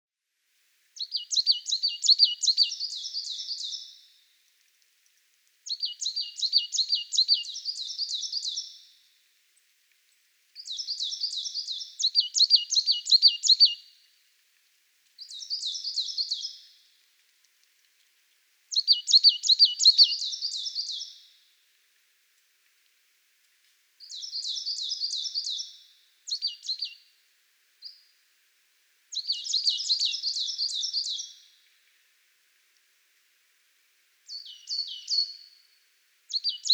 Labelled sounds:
Coal Tit (Periparus ater)
- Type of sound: song
- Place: Gmina Giby (near Głęboki Bród), sejneński, Podlaskie, Poland
- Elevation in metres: 130
- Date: 2023-12-14 10:00